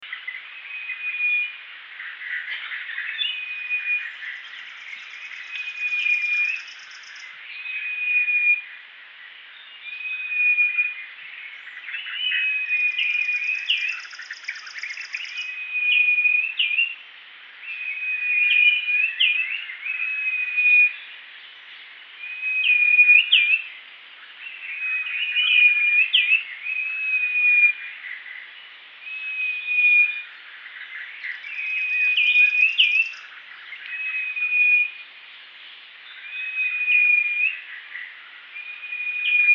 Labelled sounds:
Winifred's Warbler (Scepomycter winifredae)
- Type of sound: call
- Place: Uluguru Mts, nr Bunduki, Morogoro Region, Tanzania
- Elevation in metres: 1450
- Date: 2017-10-14 09:07